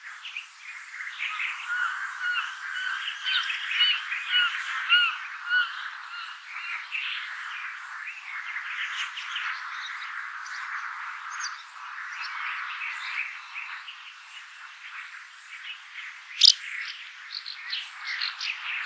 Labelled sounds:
Short-toed Snake Eagle (Circaetus gallicus)
- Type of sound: flight call
- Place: Celles, Hérault, Occitanie, France
- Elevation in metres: 300
- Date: 2017-05-05 18:00